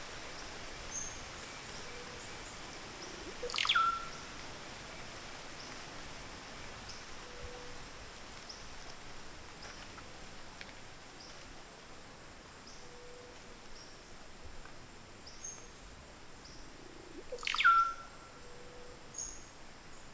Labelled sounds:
Russet-backed Oropendola (Psarocolius angustifrons)
- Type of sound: call
- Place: Manu, Manu, Madre de Dios, Peru
- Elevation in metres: 500
- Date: 2017-10-24 08:30